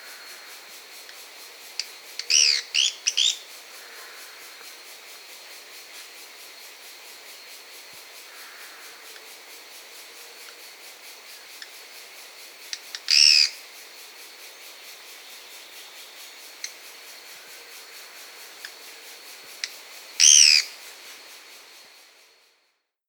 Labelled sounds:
Pale-eyed Pygmy Tyrant (Atalotriccus pilaris)
- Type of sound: song
- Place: Mana Dulce, Cundinamarca, Colombia
- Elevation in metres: 380
- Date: 2020-03-20 10:00